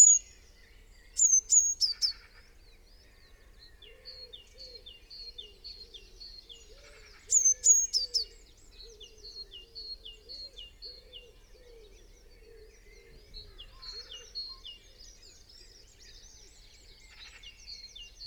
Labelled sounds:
Eurasian Wren (Troglodytes troglodytes)